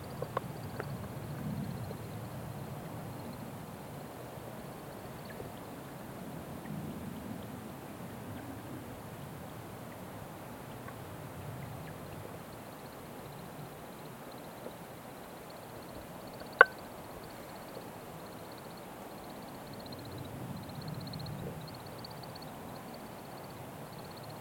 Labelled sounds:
American Woodcock (Scolopax minor)
- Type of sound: peent and display flight